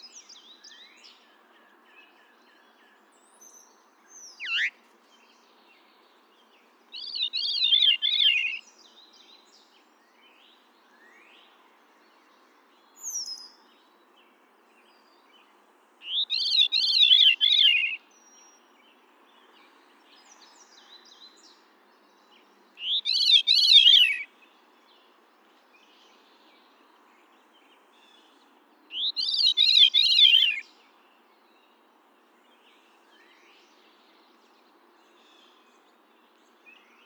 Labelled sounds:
Veery (Catharus fuscescens)